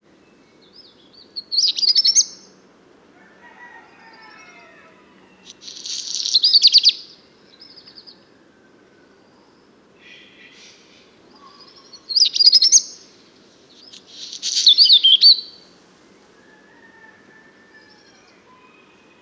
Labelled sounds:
Black Redstart (Phoenicurus ochruros)
- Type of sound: song
- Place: Moraleja de Mata Cabras, Avila Province, Spain
- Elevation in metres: 800
- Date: 2013-03-30 05:27